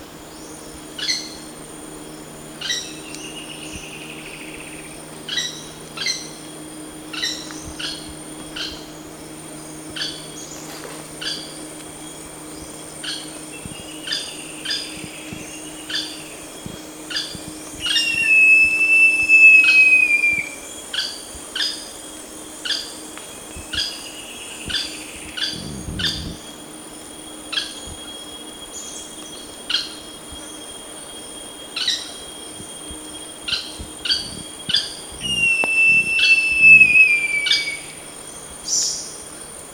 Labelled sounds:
Great Jacamar (Jacamerops aureus)
- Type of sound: song